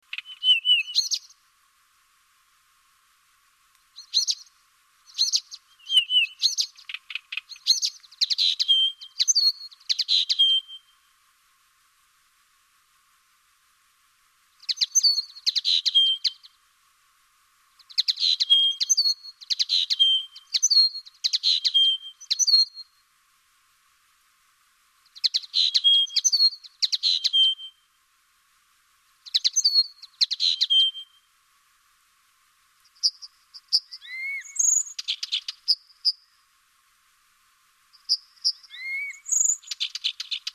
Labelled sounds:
Blyth's Reed Warbler (Acrocephalus dumetorum)
- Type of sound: song
- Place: Gräshult, Karlsborg, Västergötland, Sweden
- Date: 2005-06-24